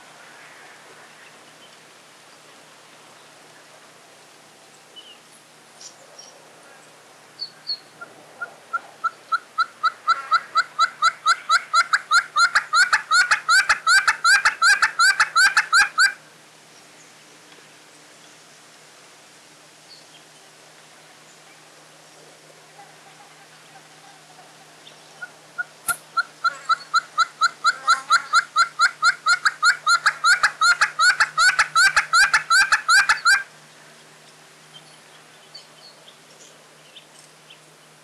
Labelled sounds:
Western Red-billed Hornbill (Tockus kempi)
- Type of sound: song